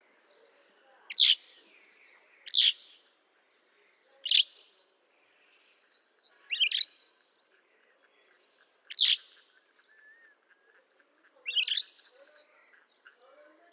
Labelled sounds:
Red-billed Starling (Spodiopsar sericeus)
- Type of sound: call
- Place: Wu Yuan area, Shang Rao Shi, Jiang Xi Sheng, China
- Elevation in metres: 80
- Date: 2005-04-24 14:30
- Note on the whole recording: One perched, then in flight right at end. 12dB HP 600Hz